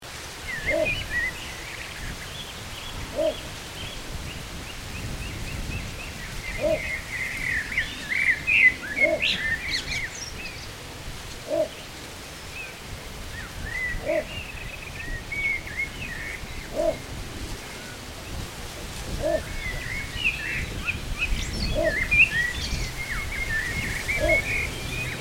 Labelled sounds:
Little Bittern (Ixobrychus minutus)
- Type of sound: song
- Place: Zevenhuizen, Zuid-Holland, Netherlands
- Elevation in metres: 0
- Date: 2009-06-17 20:00
- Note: Sorry for the wind